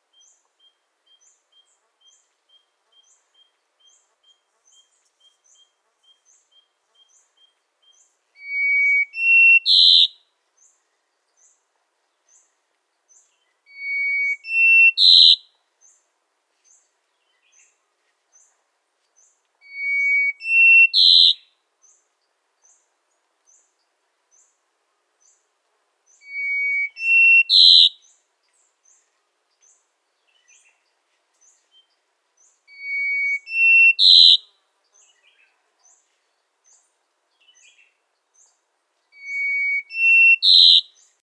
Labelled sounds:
Chestnut-breasted Wren (Cyphorhinus thoracicus)
- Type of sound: song